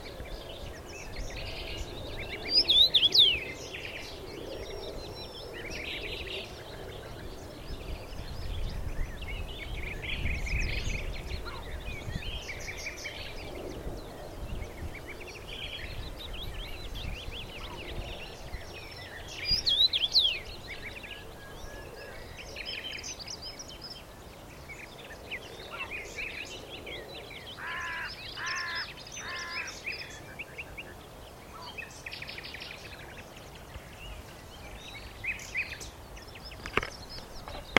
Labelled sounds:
Common Rosefinch (Carpodacus erythrinus)
- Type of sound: song